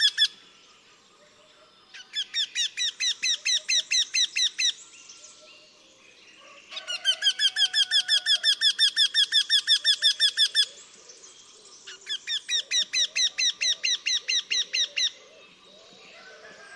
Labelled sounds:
Eurasian Wryneck (Jynx torquilla)